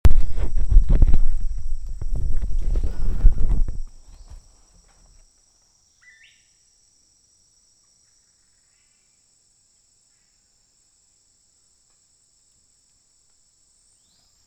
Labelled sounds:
Blue-backed Manakin (Chiroxiphia pareola)
- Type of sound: call
- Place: Tupana lodge, Amazonas, Brazil
- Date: 2009-04-13